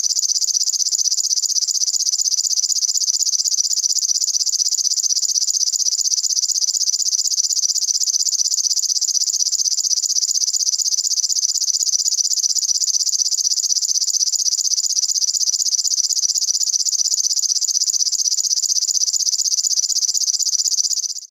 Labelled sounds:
River Warbler (Locustella fluviatilis)
- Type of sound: song